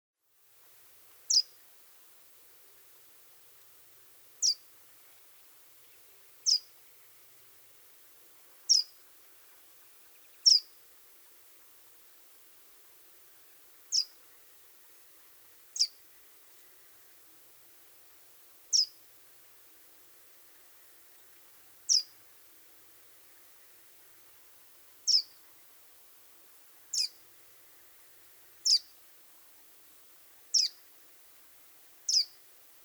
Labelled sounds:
Verdin (Auriparus flaviceps)
- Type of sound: call
- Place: Montosa Canyon, Santa Cruz County, Arizona, United States
- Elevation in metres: 1400
- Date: 2013-03-16 10:21